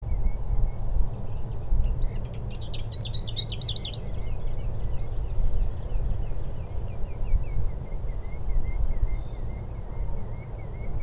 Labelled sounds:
Lesser Whitethroat (Curruca curruca)
- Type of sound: song
- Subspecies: blythi
- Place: Noyabrsk, Gorod Noyabr'sk, Yamalo-Nenetskiy, Russian Federation
- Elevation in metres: 90
- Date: 2018-06-01 18:00